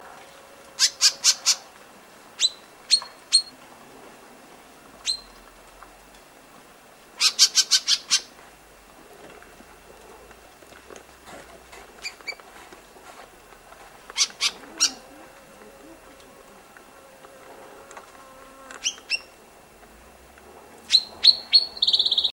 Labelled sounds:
White-winged Robin (Peneothello sigillata)
- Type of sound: call
- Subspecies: sigillata
- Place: Kumul Lodge, Enga province, Papua New Guinea
- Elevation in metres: 2850
- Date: 2008-08-18 11:20